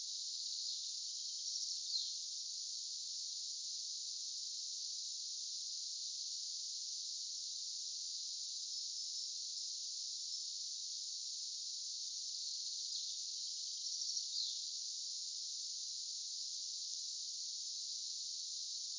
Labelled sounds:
Common Kingfisher (Alcedo atthis)
- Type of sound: call